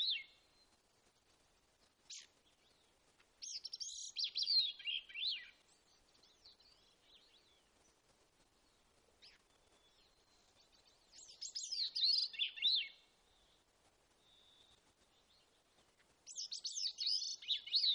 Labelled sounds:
Grey-cheeked Thrush (Catharus minimus)
- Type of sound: song